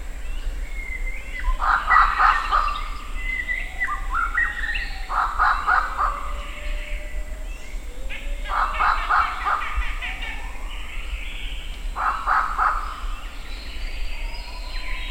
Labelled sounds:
Grey Peacock-Pheasant (Polyplectron bicalcaratum)
- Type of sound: call